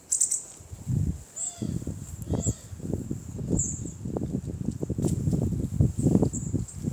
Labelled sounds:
Hawfinch (Coccothraustes coccothraustes)
- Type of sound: alarm call, call, flight call
- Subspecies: coccothraustes
- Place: Gmina Kęty (near Kęty), Powiat oświęcimski, Małopolskie, Poland
- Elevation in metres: 280
- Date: 2023-12-25 15:10
- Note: urban habitat